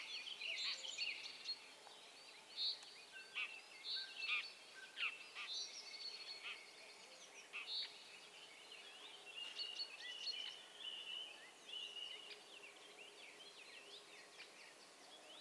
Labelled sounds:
Red-backed Shrike (Lanius collurio)
- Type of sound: call, song
- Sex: male
- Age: adult
- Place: Arrondissement de Saint-Claude (near Longchaumois), Jura, Bourgogne-Franche-Comté, France
- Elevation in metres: 900
- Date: 2022-05-04 06:00